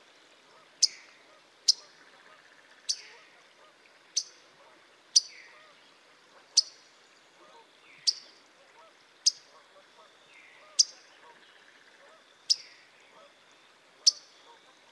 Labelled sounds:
Northern Waterthrush (Parkesia noveboracensis)